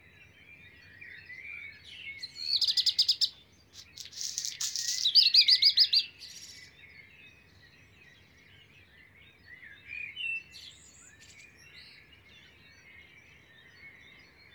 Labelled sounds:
Black Redstart (Phoenicurus ochruros)
- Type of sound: song